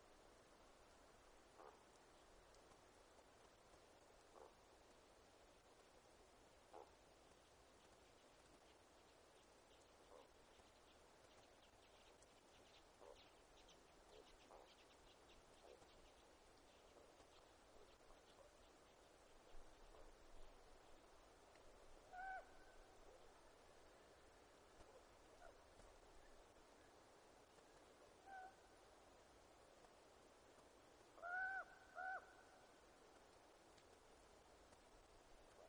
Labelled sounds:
Northern Raven (Corvus corax)
- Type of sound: call